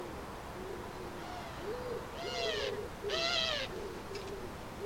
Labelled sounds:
Eurasian Collared Dove (Streptopelia decaocto)
- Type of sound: flight call
- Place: Great Britain (near Hemel Hempstead), Hertfordshire, England, United Kingdom
- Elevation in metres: 100
- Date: 2020-08-03 05:40
- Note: Recorded on a Tascam DR-05x Recorder